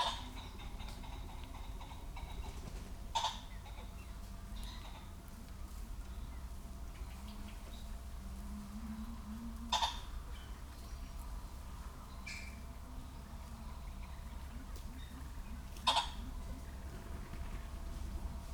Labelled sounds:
Common Pheasant (Phasianus colchicus)